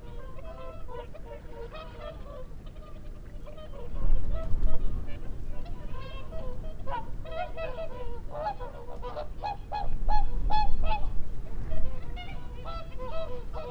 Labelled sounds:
Whooper Swan (Cygnus cygnus)